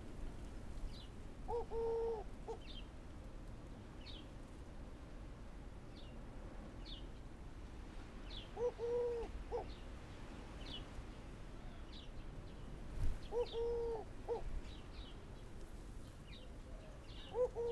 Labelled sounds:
Eurasian Collared Dove (Streptopelia decaocto)